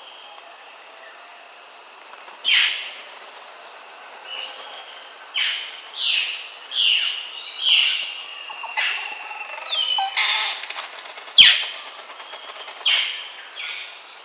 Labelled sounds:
Crested Oropendola (Psarocolius decumanus)
- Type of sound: song